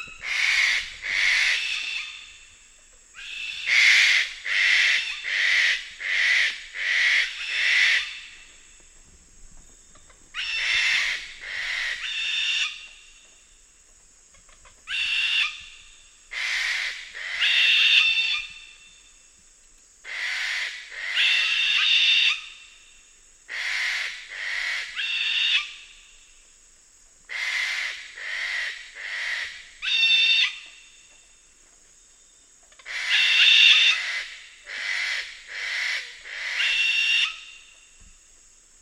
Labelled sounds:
Sulphur-crested Cockatoo (Cacatua galerita)
- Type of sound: call